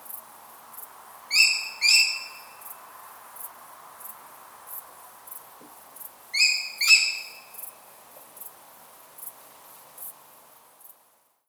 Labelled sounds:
Tawny Owl (Strix aluco)